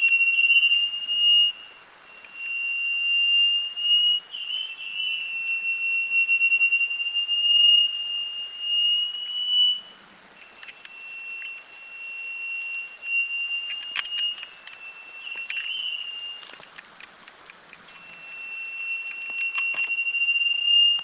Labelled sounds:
Black-and-gold Cotinga (Lipaugus ater)
- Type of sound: song